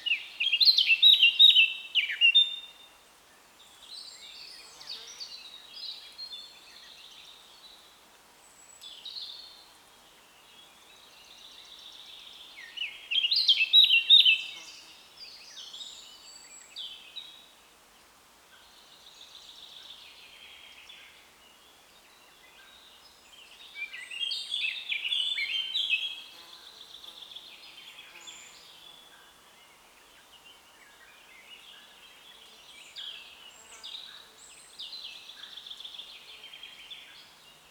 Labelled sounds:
Eurasian Blackcap (Sylvia atricapilla)
- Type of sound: song